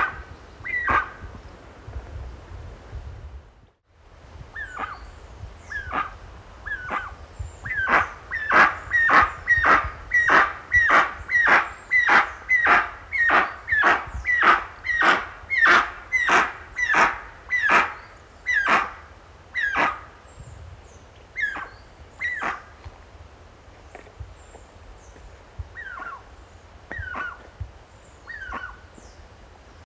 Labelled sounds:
Red-faced Guan (Penelope dabbenei)
- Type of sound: call